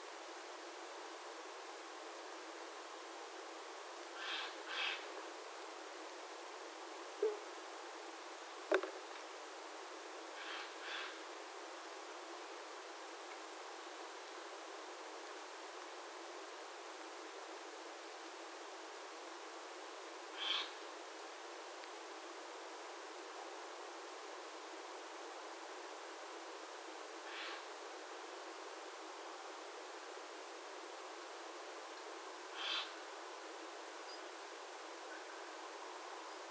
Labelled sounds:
Eurasian Jay (Garrulus glandarius)
- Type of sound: call